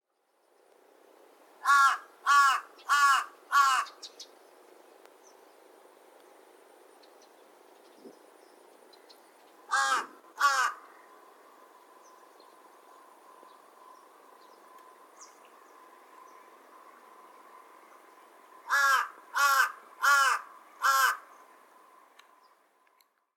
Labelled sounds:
Large-billed Crow (Corvus macrorhynchos)
- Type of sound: call
- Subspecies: macrorhynchos
- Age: adult
- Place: Sekinchan, Selangor, Malaysia
- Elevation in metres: 10
- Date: 2024-02-03 18:00